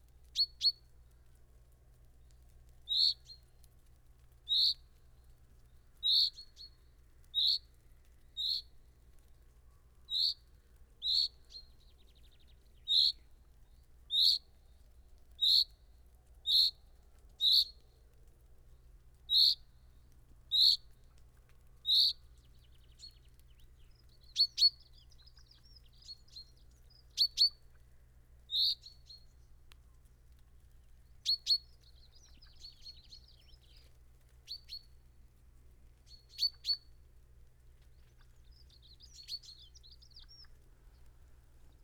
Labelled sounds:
Common Chaffinch (Fringilla coelebs)
- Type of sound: call